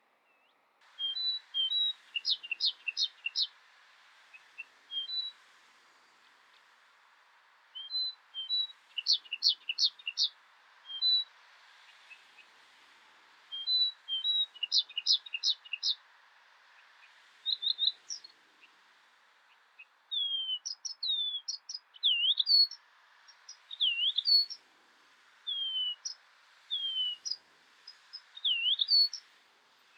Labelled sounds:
Blyth's Reed Warbler (Acrocephalus dumetorum)
- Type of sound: song
- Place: Gmina Chełmiec (near Marcinkowice), nowosądecki, Lesser Poland Voivodeship, Poland
- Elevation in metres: 280
- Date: 2021-06-30 21:30